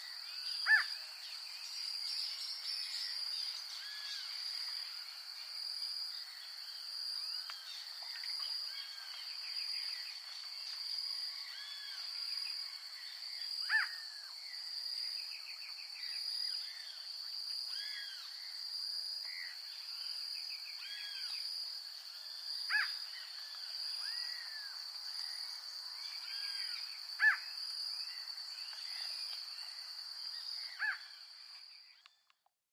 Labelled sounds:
Chestnut-backed Antshrike (Thamnophilus palliatus)
- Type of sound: call
- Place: Reserva Ecológica de Guapi Açu (REGUA), RJ, Brazil
- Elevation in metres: 30
- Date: 2015-08-26 09:30